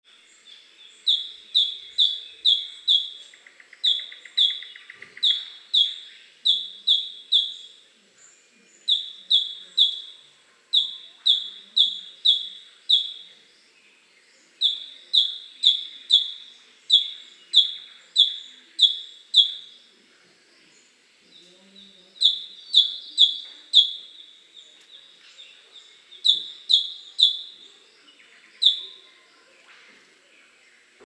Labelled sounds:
Eastern Yellow Robin (Eopsaltria australis)
- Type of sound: song
- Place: Lake Eacham, Atherton Tableland Qld, Australia
- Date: 2011-12-25 07:50